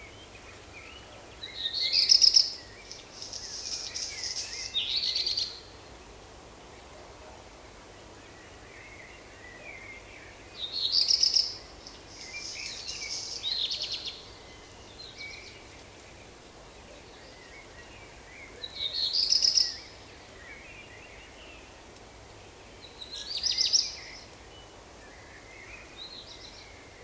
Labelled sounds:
Black Redstart (Phoenicurus ochruros)
- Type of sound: song